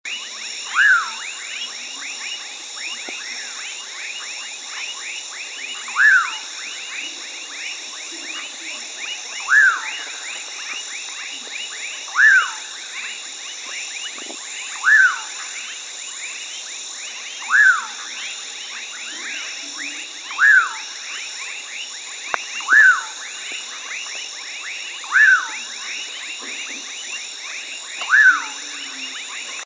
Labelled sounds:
Pauraque (Nyctidromus albicollis)
- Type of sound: song
- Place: Surama, Upper Takutu-Upper Essequibo, Guyana
- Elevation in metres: 80
- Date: 2023-01-12 18:30